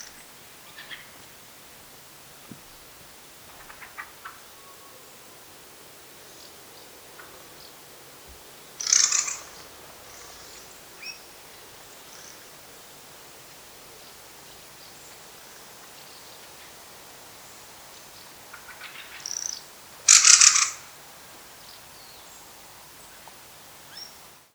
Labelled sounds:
Mistle Thrush (Turdus viscivorus)